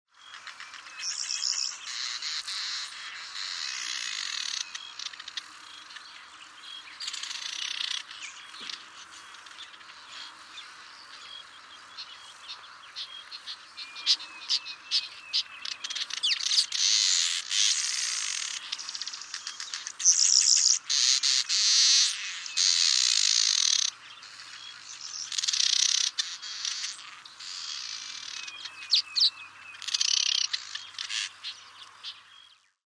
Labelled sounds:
Lesser Masked Weaver (Ploceus intermedius)
- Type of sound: call
- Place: Polokwane Game Reserve, Polokwane, Limpopo, South Africa
- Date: 2013-02-04 08:00